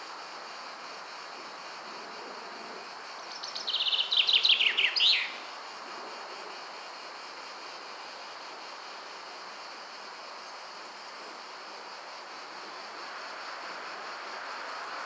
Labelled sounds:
Common Chaffinch (Fringilla coelebs)
- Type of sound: song